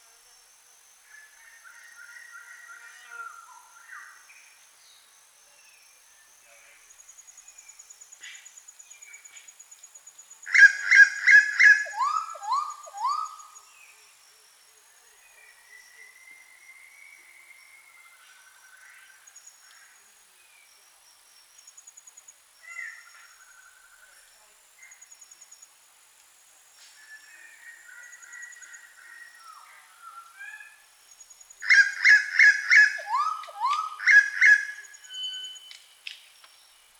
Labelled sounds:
Raggiana Bird-of-paradise (Paradisaea raggiana)
- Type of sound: call